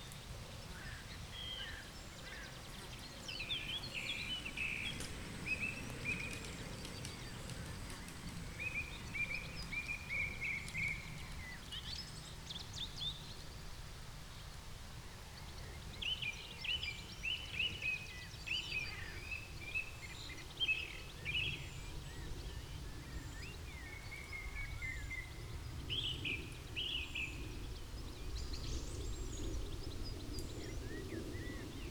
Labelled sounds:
Song Thrush (Turdus philomelos)
- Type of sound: song